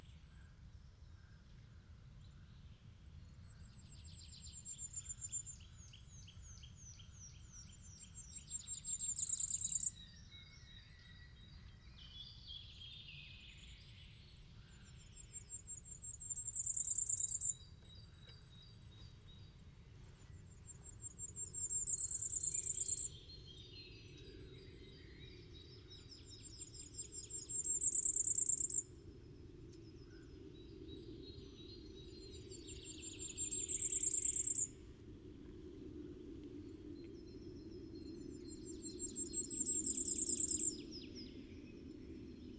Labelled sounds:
Common Firecrest (Regulus ignicapilla)
- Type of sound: song
- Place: Ekerö Municipality, Stockholms län, Sweden
- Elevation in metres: 10
- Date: 2018-05-14 08:49
- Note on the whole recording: The recording was edited with the Audacity software . I selected the midportion of the track and added a high pass filter on 600 Hz (6dB) the discard som low frequence noise. The bird was sitting at about 2 meters above ground in a juniper tree. The Väsby hage is a nature reserve close to some forrest. We have been seeing 2 birds and managed to take picture of one of them